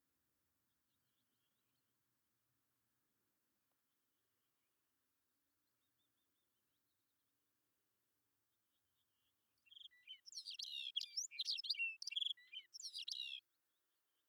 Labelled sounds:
Lapland Longspur (Calcarius lapponicus)
- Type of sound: song